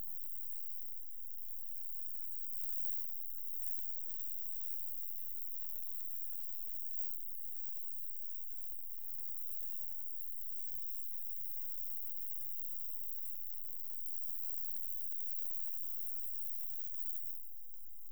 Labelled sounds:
Roesel’s Bush-cricket (Roeseliana roeselii)
- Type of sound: calling song
- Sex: male
- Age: adult
- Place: Vaals, Vijlen, Netherlands
- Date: 2023-09-03 12:19